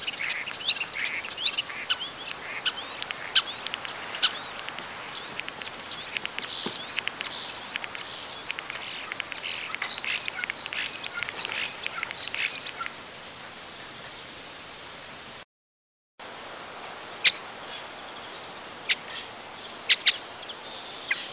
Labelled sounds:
Common Starling (Sturnus vulgaris)
- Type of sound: song